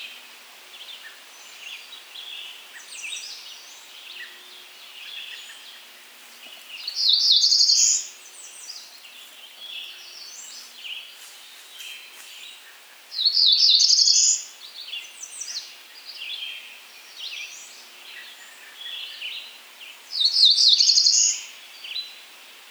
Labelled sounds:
Cerulean Warbler (Setophaga cerulea)
- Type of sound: song